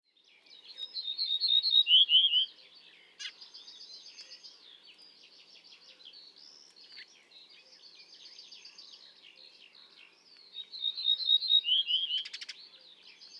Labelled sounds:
Ortolan Bunting (Emberiza hortulana)
- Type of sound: song
- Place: Husön Kvissmaren, Örebro län, Sweden
- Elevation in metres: 30
- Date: 2018-05-19 05:56